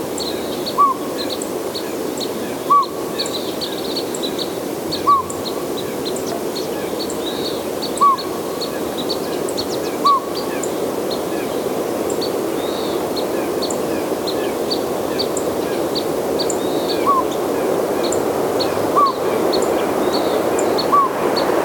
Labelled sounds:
Northern Pygmy Owl (Glaucidium californicum)
- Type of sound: song
- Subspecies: californicum
- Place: Mt. Pinos, Cuddy Valley Road mile 11.22, Kern County, California, United States
- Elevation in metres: 2300
- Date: 2018-07-14 18:10
- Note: Recorded in a heavily wooded canyon with thick white fir, Jeffrey pine, and sugar pine. Recorded in windy conditions. Equipment: Sound Devices MixPre 3, Sennheiser ME62, and a Telinga 22 inch parabolic dish. Edits: trimmed and normalized to -3 dB. The limiter was turned on. The sound of an approaching car is also audible